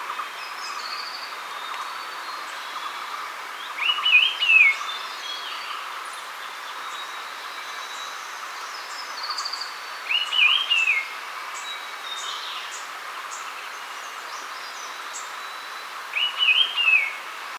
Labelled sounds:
Puff-throated Babbler (Pellorneum ruficeps)
- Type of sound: song